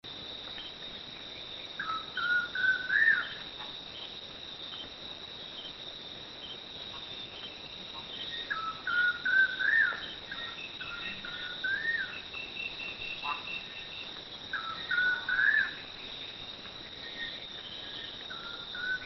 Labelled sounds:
Choco Poorwill (Nyctiphrynus rosenbergi)
- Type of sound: song
- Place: Mashpi Lodge - Quito, Pichincha, Ecuador
- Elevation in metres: 850
- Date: 2019-12-06 18:30